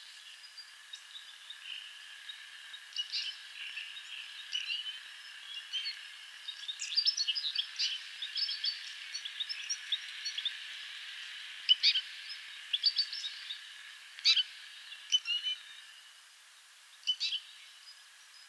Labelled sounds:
Lawrence's Goldfinch (Spinus lawrencei)